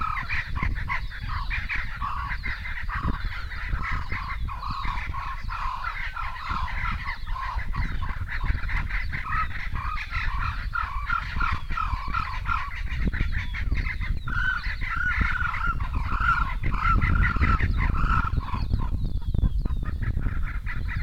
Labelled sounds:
Blue-winged Kookaburra (Dacelo leachii)